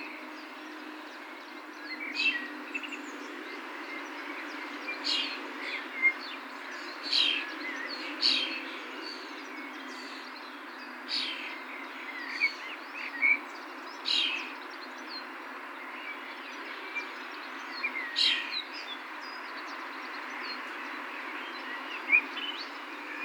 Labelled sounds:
Common Blackbird (Turdus merula)